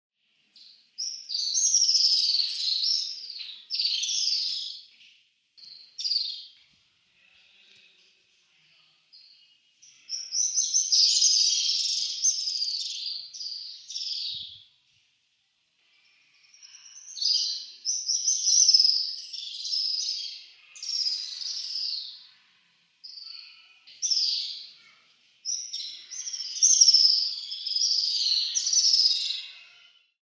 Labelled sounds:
Little Swift (Apus affinis)
- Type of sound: call
- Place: Kodiyat, Udaipur, Rajasthan, India
- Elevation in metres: 900
- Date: 2019-02-26 17:00
- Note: Calls of a nesting colony inside the buildings of the Monsoon Palace. Birds frequently arriving at the nests. Recorded with a smartphone